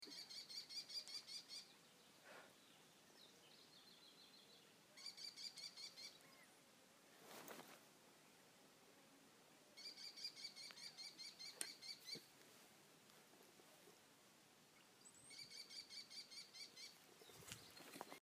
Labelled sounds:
American Kestrel (Falco sparverius)
- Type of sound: call
- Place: Yerington, Lyon County, Nevada, United States
- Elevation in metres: 1300
- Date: 2015-06-19 06:00
- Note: This was one of a pair with at least one nearby juvenile. The three birds were hanging around a stand of large cottonwoods and the two adults were going out on foraging forays. This calling bird was about 25 ft up in a cottonwood